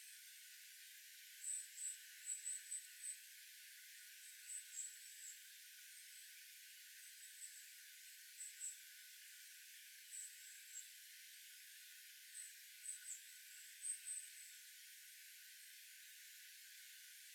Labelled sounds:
Long-tailed Tit (Aegithalos caudatus)
- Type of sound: call